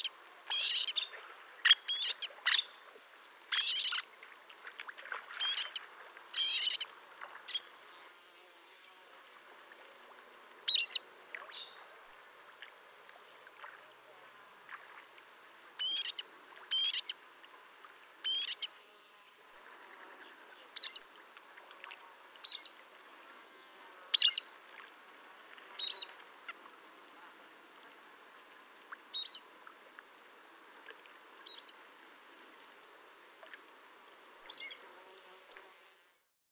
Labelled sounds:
Least Tern (Sternula antillarum)
- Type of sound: call